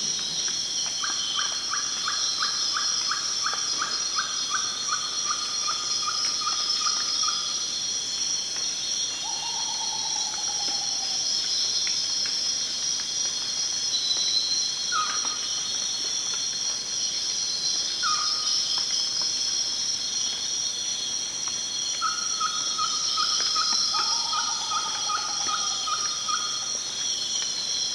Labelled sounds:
Ferruginous Pygmy Owl (Glaucidium brasilianum)
- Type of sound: song
- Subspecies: ucayalae
- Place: Napo: 'Gareno (Guaponi) Lodge', Ecuador
- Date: 2004-07-13 05:20